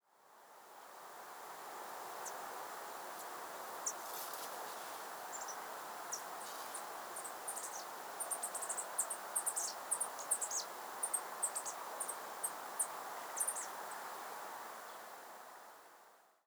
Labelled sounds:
Grassland Yellow Finch (Sicalis luteola)
- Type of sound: call
- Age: adult
- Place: Tranque La Cadellada, Batuco, Región Metropolitana, Chile
- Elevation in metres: 480
- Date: 2023-06-12 08:00
- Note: ZO050001 - Chirihue Calls.wav